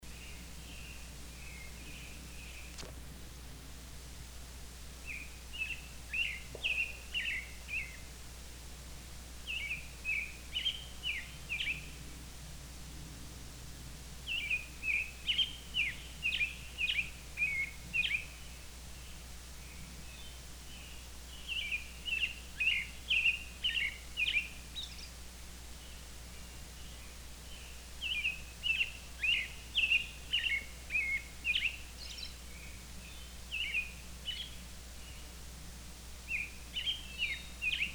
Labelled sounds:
Rose-breasted Grosbeak (Pheucticus ludovicianus)
- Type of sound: song
- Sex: male
- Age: adult
- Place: Sherman, Chautauqua County, New York, United States
- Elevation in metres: 500
- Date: 2002-07-14 09:00
- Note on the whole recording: Normalized to -3Db, High pass Filter used @ 250 hZ. Background Species: